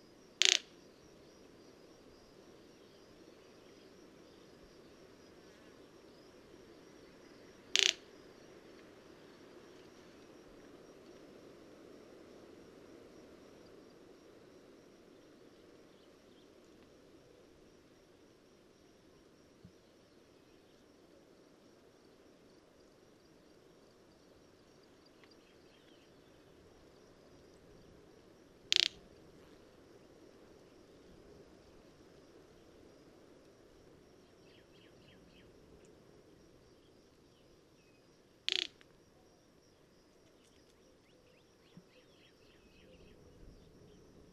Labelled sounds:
Greater Roadrunner (Geococcyx californianus)
- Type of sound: bill rattle